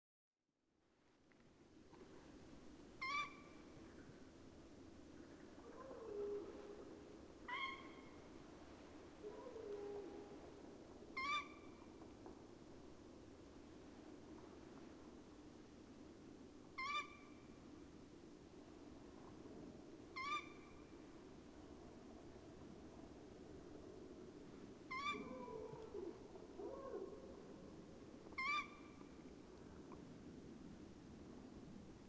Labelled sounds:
Tawny Owl (Strix aluco)
- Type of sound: call
- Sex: female
- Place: Ryholm, Västergötland, Sweden
- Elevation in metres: 90
- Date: 2015-03-04 19:03